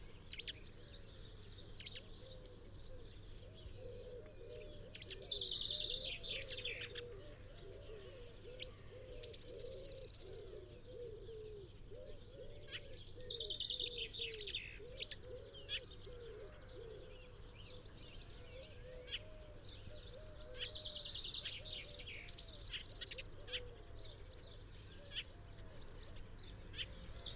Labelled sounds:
Eurasian Tree Sparrow (Passer montanus)
- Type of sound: call
- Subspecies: montanus
- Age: adult
- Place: Ryedale District, (near Helperthorpe), North Yorkshire, England, United Kingdom
- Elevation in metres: 80
- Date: 2020-03-16 06:32
- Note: Tree sparrow call ... parabolic with dpa 4060s to MixPre3 ... not filtered ... background noise